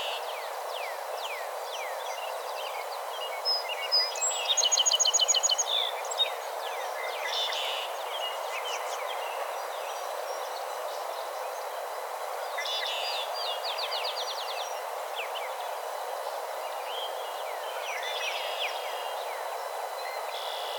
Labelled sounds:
Field Sparrow (Spizella pusilla)
- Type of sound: song